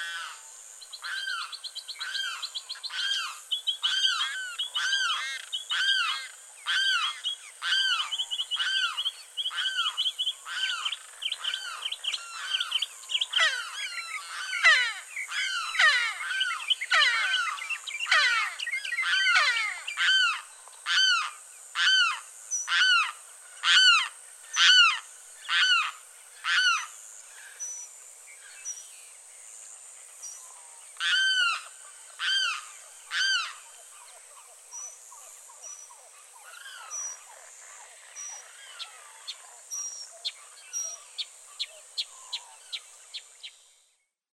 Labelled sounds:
Limpkin (Aramus guarauna)